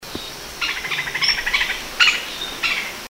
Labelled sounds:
Bay Woodpecker (Blythipicus pyrrhotis)
- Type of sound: call
- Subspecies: pyrrhotis
- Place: Namling, Bhutan
- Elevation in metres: 850
- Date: 2012-11-18 10:30
- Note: From next to the road in a grove of bamboo